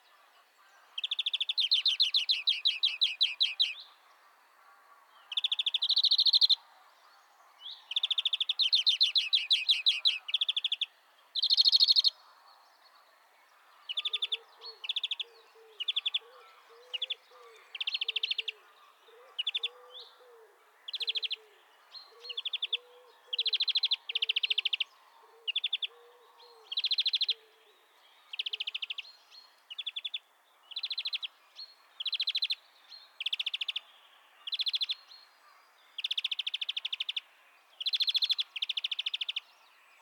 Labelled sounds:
European Greenfinch (Chloris chloris)
- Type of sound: call